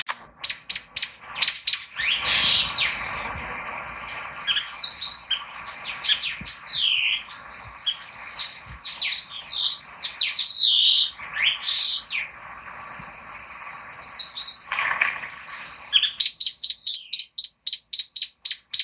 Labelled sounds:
Bar-throated Minla (Actinodura strigula)
- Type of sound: call
- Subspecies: malayana
- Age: adult
- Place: Near summit of Gunung Brinchang, Cameron Highlands, Pahang, Malaysia
- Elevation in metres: 1900
- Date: 2000-05-15 11:05
- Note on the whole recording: The recording was not modified except to remove extraneous hissing sounds caused during recording. A small flock, probably 3-4, foraging in the lower branches of a tree in upper montane forest. The birds were constantly moving around the same area, uttering the flock contact calls. As they flew away, the rapid whirring wingbeats are recorded at the end of this sound clip. The morning was sunny except for intermittent periods of mist